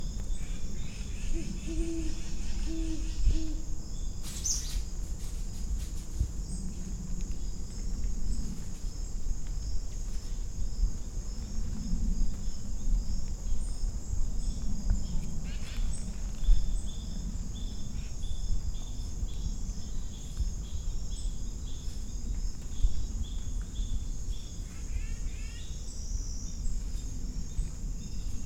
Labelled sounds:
Great Horned Owl (Bubo virginianus)
- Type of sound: call
- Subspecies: virginianus
- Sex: male
- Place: Brinton Brook Sanctuary, Croton, New York, United States
- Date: 2016-09-18 18:00
- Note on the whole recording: Presumed male based on pitch and rhythm. Very far-carrying and haunting call